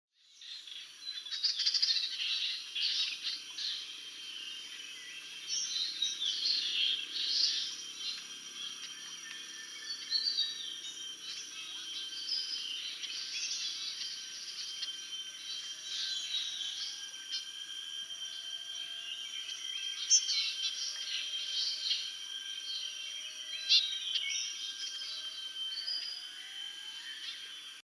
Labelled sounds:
White-bellied Erpornis (Erpornis zantholeuca)
- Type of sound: call
- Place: Canopy walk area. Taman Negara, Pahang, Malaysia
- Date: 2014-06-01 09:00